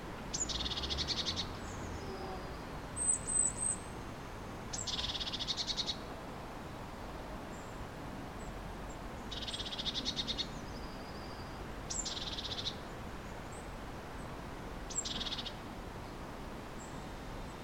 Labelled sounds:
Eurasian Blue Tit (Cyanistes caeruleus)
- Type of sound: call